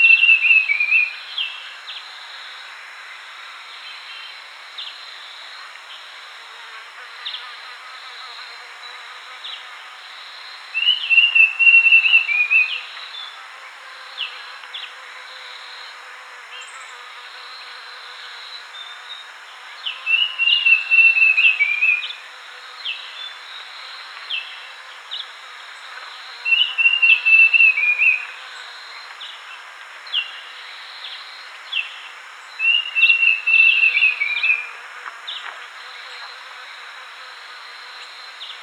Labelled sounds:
Pale Blue Flycatcher (Cyornis unicolor)
- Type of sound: song